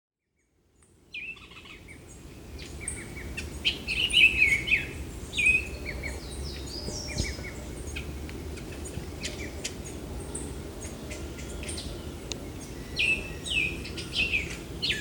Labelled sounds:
Red-crowned Ant Tanager (Habia rubica)
- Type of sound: call
- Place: Núcleo Cabuçu - Parque Estadual Cantareira, Guarulhos, São Paulo, Brazil
- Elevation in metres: 800
- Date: 2020-09-17 08:30